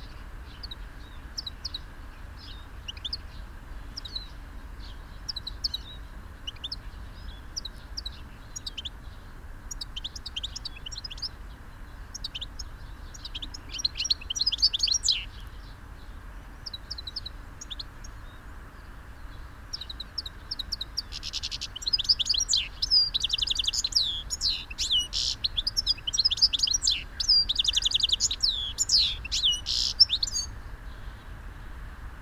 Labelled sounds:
European Goldfinch (Carduelis carduelis)
- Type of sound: song